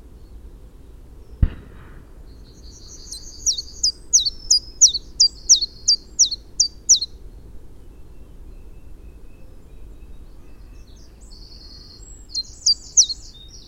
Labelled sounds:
Common Chiffchaff (Phylloscopus collybita)
- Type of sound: song